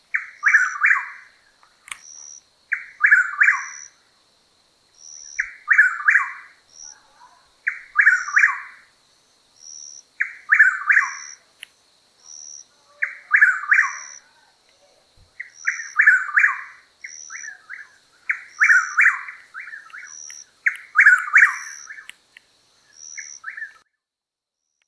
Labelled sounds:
Chuck-will's-widow (Antrostomus carolinensis)
- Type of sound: song
- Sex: male
- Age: adult
- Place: Wichita Mountains NWR, Comanche County, Oklahoma, United States
- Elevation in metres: 460
- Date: 2017-05-09 19:00